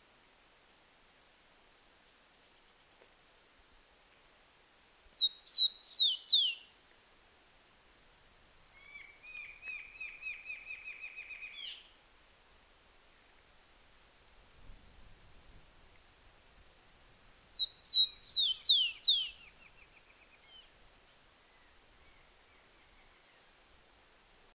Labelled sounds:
Rufous-collared Sparrow (Zonotrichia capensis)
- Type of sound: song